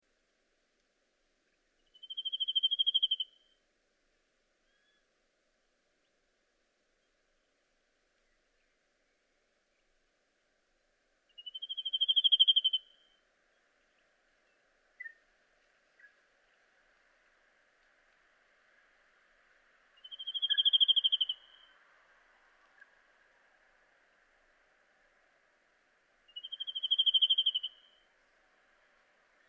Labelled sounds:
White-browed Treecreeper (Climacteris affinis)
- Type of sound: song
- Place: Yarrara Nature Conservation Reserve, Victoria, Australia
- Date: 2023-10-20 15:00